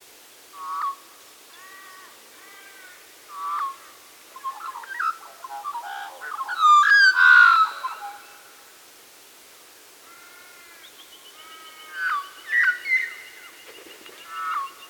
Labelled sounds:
Australian Magpie (Gymnorhina tibicen)
- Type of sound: call, song
- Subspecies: tibicen
- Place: Abercrombie Caves, New South Wales, Australia
- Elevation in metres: 600
- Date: 2017-02-25 08:00
- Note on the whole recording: Several birds. Wing beats also